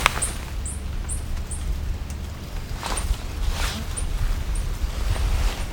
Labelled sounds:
Black-and-yellow Phainoptila (Phainoptila melanoxantha)
- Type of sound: call
- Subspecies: parkeri
- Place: Miravalles Volcano, Guanacaste Province, Costa Rica
- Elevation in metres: 2000
- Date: 2020-08-04 11:30